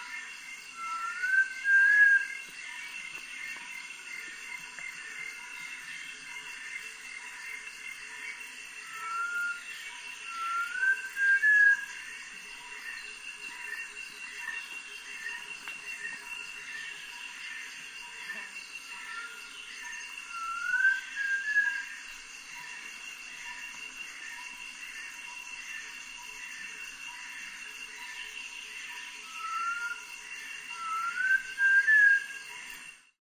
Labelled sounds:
Finsch's Rufous Thrush (Stizorhina finschi)